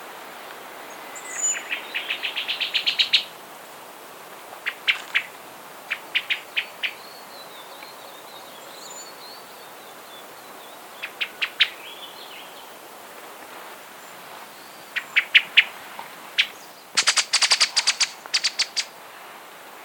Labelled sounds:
Island Thrush (Turdus poliocephalus)
- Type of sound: call, flight call
- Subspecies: thomassoni
- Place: Luzon; Mt. Polis, Philippines
- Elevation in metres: 1900
- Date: 1985-03-07 06:20